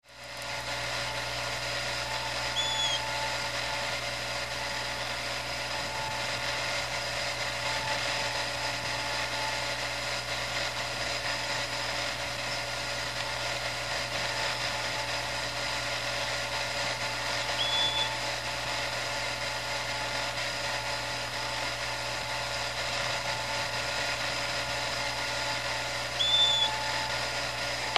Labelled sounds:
Southern Beardless Tyrannulet (Camptostoma obsoletum)
- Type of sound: call
- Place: Banhado do Maçarico, Rio Grande, Rio Grande do Sul, Brazil
- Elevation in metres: 6
- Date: 2008-08-03 10:00
- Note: In tiny forest patch; poor quality, only for documentation purposes